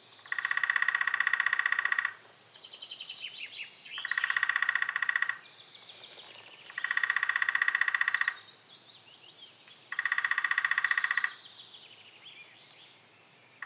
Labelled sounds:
Lesser Spotted Woodpecker (Dryobates minor)
- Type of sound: drumming